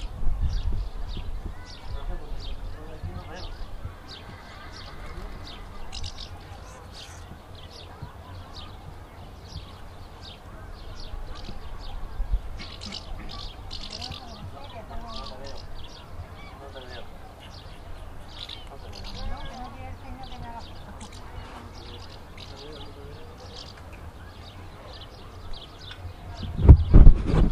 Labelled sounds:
Common House Martin (Delichon urbicum)
- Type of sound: call